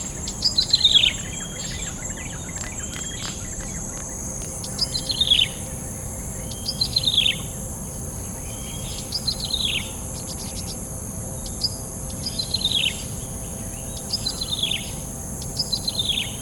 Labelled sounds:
Yellow-bellied Prinia (Prinia flaviventris)
- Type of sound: song
- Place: Kranji Marshes, Singapore
- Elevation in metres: 10
- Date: 2021-06-04 08:00